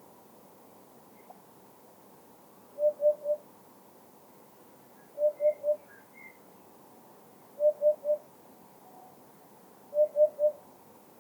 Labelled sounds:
Eurasian Hoopoe (Upupa epops)
- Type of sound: song